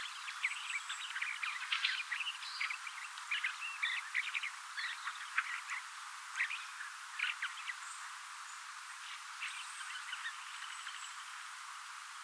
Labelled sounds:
Fieldfare (Turdus pilaris)